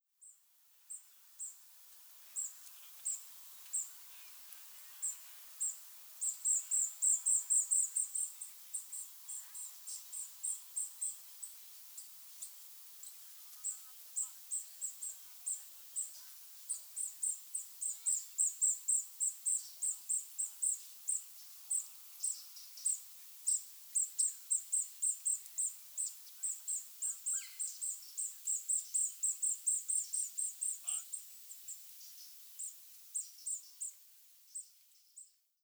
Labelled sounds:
Common Firecrest (Regulus ignicapilla)
- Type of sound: begging call
- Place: Lago di Gerosa, AP, Italy
- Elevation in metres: 700
- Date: 2017-08-08 16:30
- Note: Coniferous wood, just fledged chick begging for food